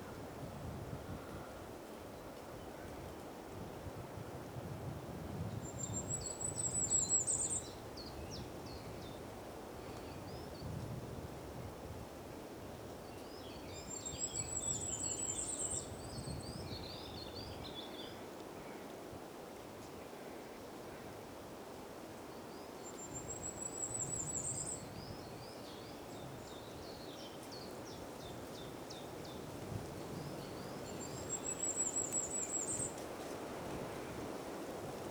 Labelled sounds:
Common Firecrest (Regulus ignicapilla)
- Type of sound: song